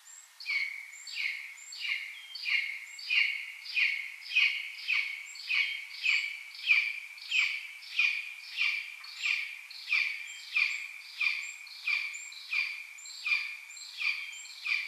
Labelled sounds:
Lesser Spotted Eagle (Clanga pomarina)
- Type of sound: call